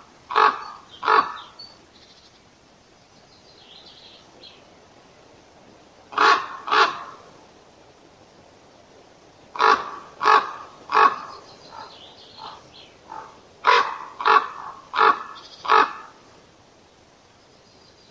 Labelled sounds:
Northern Raven (Corvus corax)
- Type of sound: call